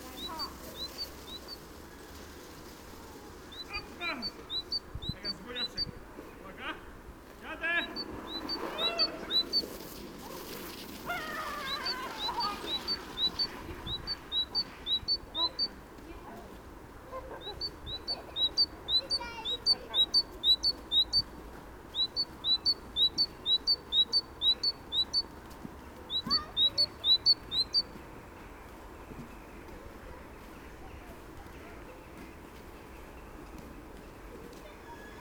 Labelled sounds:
Great Tit (Parus major)
- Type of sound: song